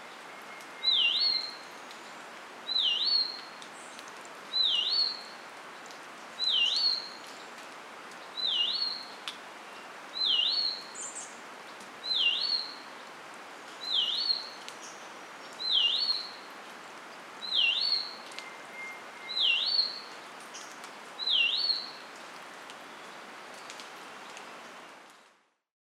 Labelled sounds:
Grey-streaked Honeyeater (Ptiloprora perstriata)